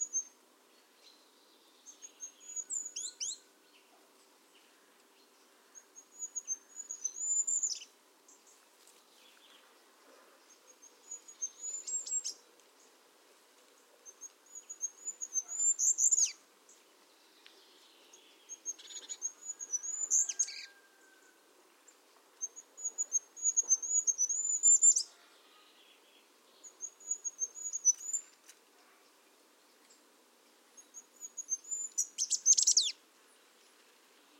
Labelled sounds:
Goldcrest (Regulus regulus)
- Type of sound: song